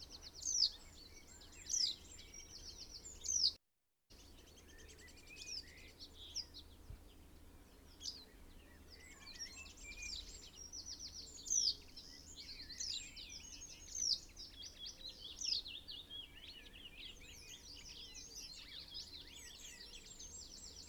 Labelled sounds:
Western Yellow Wagtail (Motacilla flava)